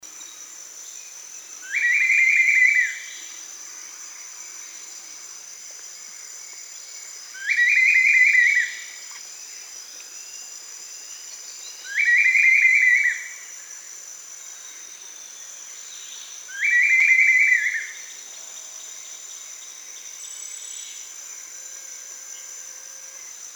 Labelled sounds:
Bright-rumped Attila (Attila spadiceus)
- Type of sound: call
- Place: Guajará-Mirim, RO. c.20 km SE of Pakaas Palafitas Lodge, Brazil
- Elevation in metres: 130
- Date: 2003-03-08 07:21
- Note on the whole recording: Terra firme forest, c. 25 km south of Pakaas Palafitas Lodge - natural - unseen, high in an emergent - had been singing earlier. This is the same recording as XC201186